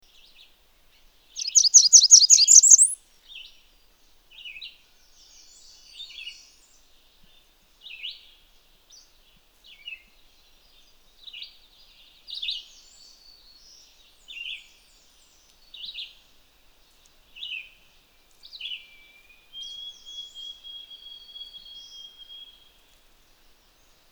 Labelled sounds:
Blackburnian Warbler (Setophaga fusca)
- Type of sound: song
- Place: Moose Brook, Coos Co., New Hampshire, United States
- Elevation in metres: 630
- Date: 2011-05-26 07:00